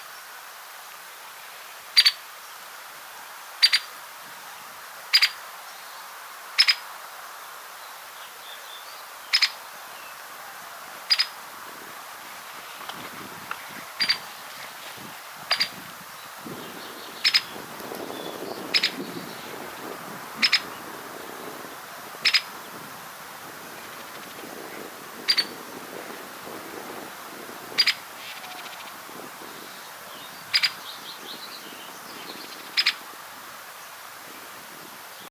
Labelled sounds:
White-headed Woodpecker (Leuconotopicus albolarvatus)
- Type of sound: call